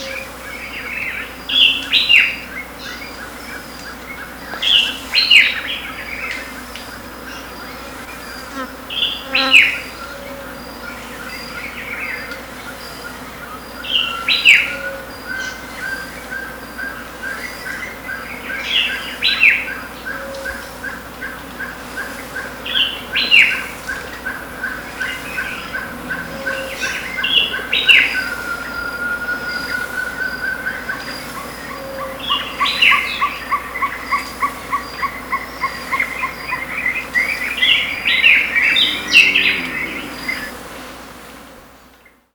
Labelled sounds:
Buff-breasted Wren (Cantorchilus leucotis)